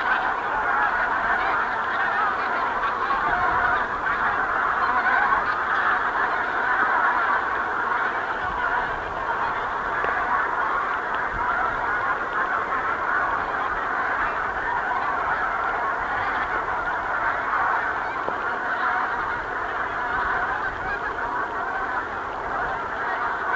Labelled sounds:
Taiga Bean Goose (Anser fabalis)
- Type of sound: flight call